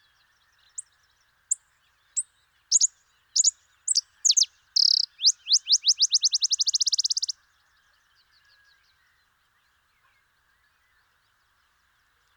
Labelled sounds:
Botteri's Sparrow (Peucaea botterii)
- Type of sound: song